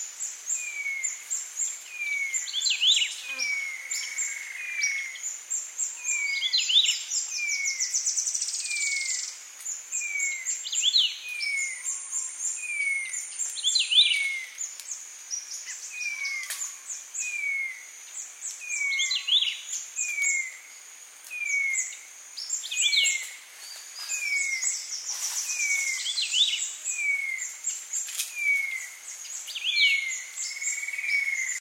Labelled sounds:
Ash-winged Antwren (Euchrepomis spodioptila)
- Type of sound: song